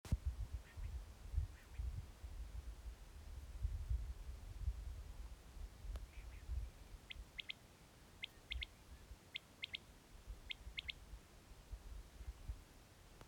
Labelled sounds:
Common Quail (Coturnix coturnix)
- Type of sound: song
- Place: Uppsala, Uppsala County, Sweden
- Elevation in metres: 10
- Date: 2022-05-29 22:30